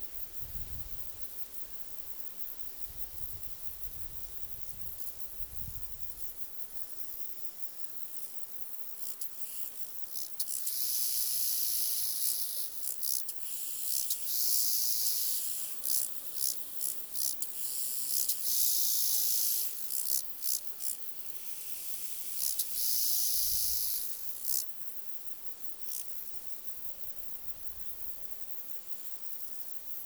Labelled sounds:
Arcyptera fusca
- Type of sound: calling song